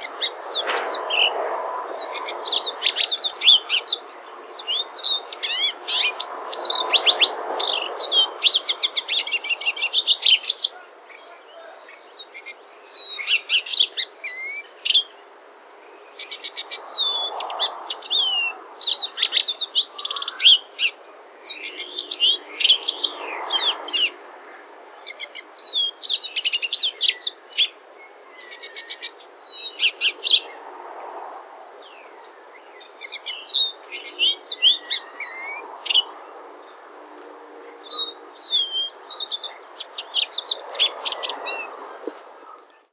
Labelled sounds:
Lesser Goldfinch (Spinus psaltria)
- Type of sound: Song